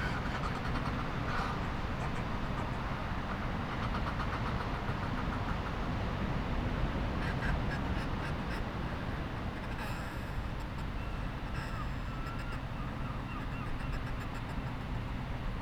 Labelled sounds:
Northern Fulmar (Fulmarus glacialis)
- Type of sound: call